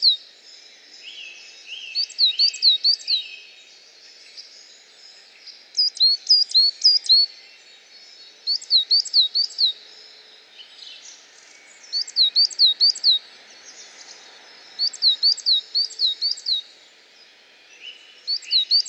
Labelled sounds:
Coal Tit (Periparus ater)